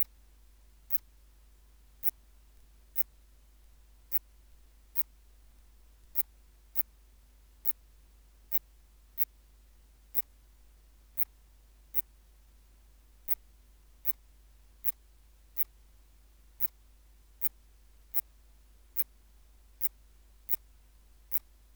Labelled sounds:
Mediterranean Katydid (Phaneroptera nana)
- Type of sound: ? calling song